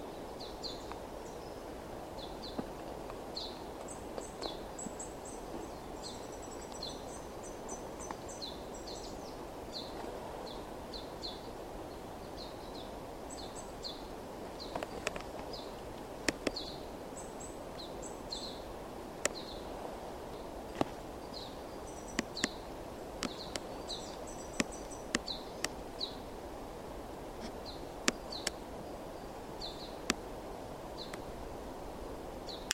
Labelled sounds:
Red-collared Myzomela (Myzomela rosenbergii)
- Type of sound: call